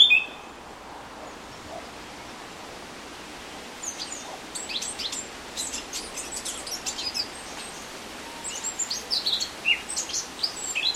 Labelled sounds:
Eurasian Blackcap (Sylvia atricapilla)
- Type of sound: song